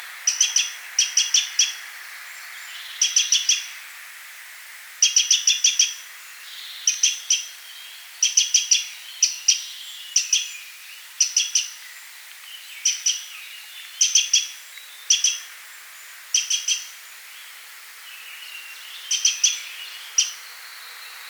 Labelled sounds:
Eurasian Wren (Troglodytes troglodytes)
- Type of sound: alarm call
- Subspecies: hyrcanus
- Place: Ananuri, Mtskheta-Mtianeti, Georgia
- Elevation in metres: 900
- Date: 2019-06-01 09:00